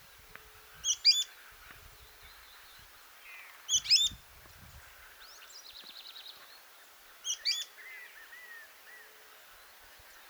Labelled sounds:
Sooty-fronted Spinetail (Synallaxis frontalis)
- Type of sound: song